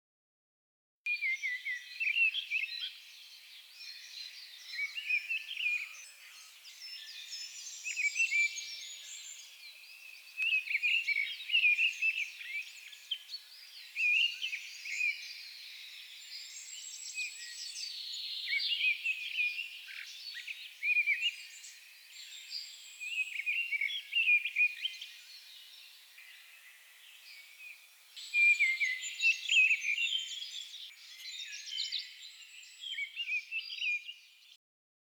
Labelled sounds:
Mistle Thrush (Turdus viscivorus)
- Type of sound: song
- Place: Hagenheimer Wald near Hofstetten, Landsberg /Lech, Oberbayern, Bayern, Germany
- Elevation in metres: 700
- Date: 2014-04-28 10:46
- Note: This Mistle Thrush sings two shortened düdüdü-motives and echo-like motives. First in 2008 I heard a Mistle Thrush with „endless“ sequences of a very special düdüdü-motive, very loudly and p werful. In the following years soon this motive was introduced into other Mistle Thrushs songs in this forest, often not as clear as in the songs of the Mistle Thrush I heard first, and since 2012 the long düdüdü sequences of the first years were over. In 2015 the düdüdü-motive completely seemed to be gone. But in 2016 it was back and to be heard in its old powerful loudlyness in the songs of at least two Mistle Thrushs in the north and south area of the forest. Wether one of them still is the same individuum as in first time, I can't decide, specially because even in the first years in the course of springtime the long sequences were shortened. Now I put 25 recordings into xeno-canto to show the development of this extravagant motive over the time of nine seasons